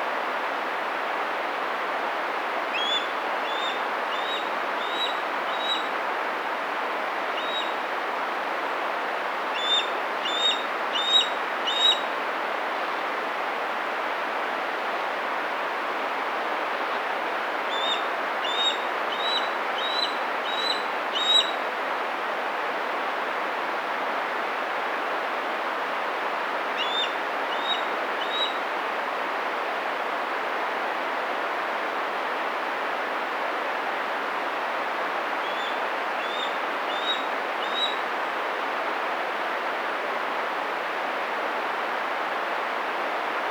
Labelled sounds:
Harris's Hawk (Parabuteo unicinctus)